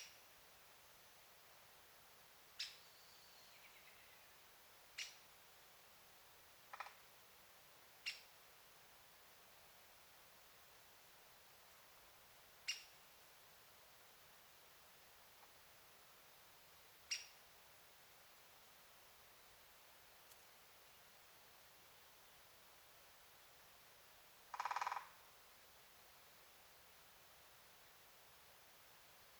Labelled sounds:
Great Spotted Woodpecker (Dendrocopos major)